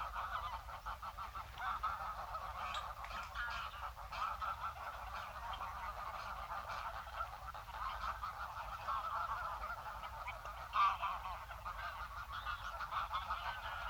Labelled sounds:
Greylag Goose (Anser anser)